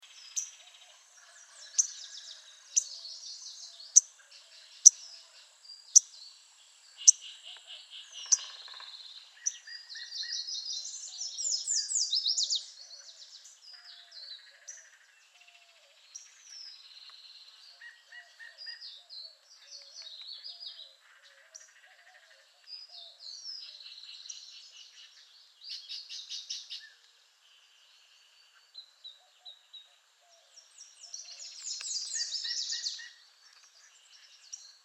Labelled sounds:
Northern Waterthrush (Parkesia noveboracensis)
- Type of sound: call, song
- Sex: male
- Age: adult
- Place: San Bernardino National Wildlife Refuge, Cochise County, Arizona, United States
- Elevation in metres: 1100
- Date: 2020-05-09 08:23
- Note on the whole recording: scarce migrant here; calling from low perches and the bank of a little stream; interval shortened at 0:51, after which singing from a tangle a couple of meters up on the bank of the stream, and from a quarter meter up in a low willow by it